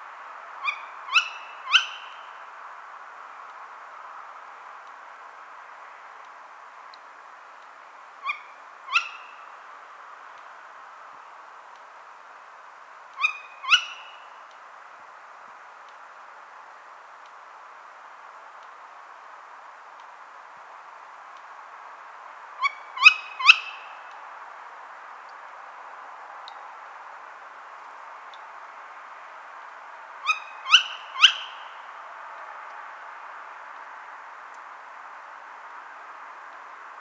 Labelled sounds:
Tawny Owl (Strix aluco)
- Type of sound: call